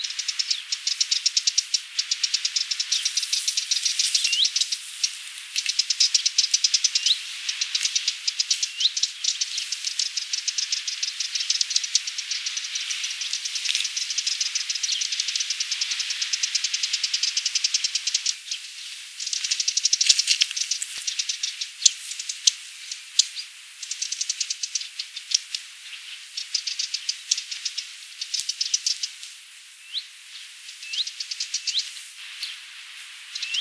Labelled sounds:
Sardinian Warbler (Curruca melanocephala)
- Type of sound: alarm call
- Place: Frontignan, Hérault, Occitanie, France
- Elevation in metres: 0
- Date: 2017-05-04 13:00